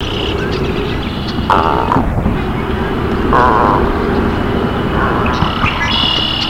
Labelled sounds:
Great Egret (Ardea alba)
- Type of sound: Call
- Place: Ohio, Ottawa NWR, United States
- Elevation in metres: 175
- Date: 2007-04-26